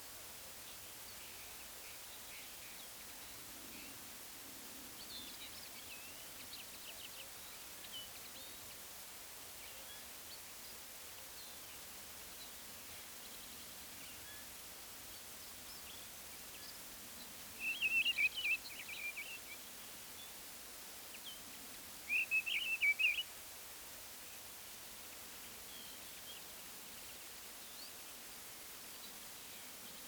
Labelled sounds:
Mistle Thrush (Turdus viscivorus)
- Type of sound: song